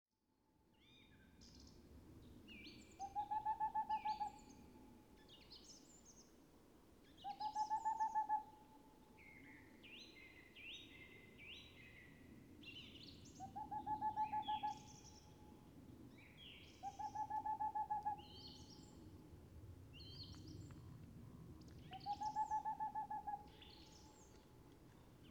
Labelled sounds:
Boreal Owl (Aegolius funereus)
- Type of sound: song
- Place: Bengtstorp, Götarshemmet Tibro Västergötland, Sweden
- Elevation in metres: 180
- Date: 2016-05-19 22:37